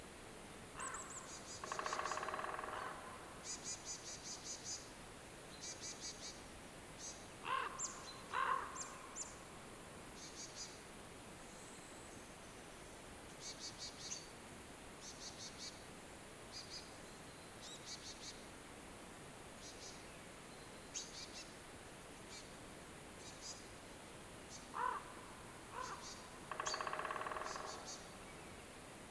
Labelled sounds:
Marsh Tit (Poecile palustris)
- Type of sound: call
- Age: adult
- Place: Dubrava, Brescki rajon, Brest Region, Belarus
- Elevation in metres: 160
- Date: 2021-07-23 06:08
- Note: Is it Cyanistes caeruleus?